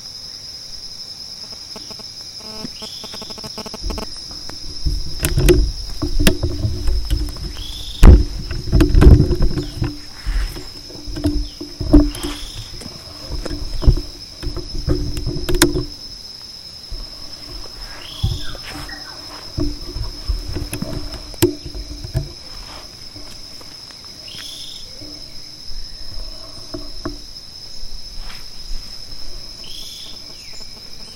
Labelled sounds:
Black-bellied Wren (Pheugopedius fasciatoventris)
- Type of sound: song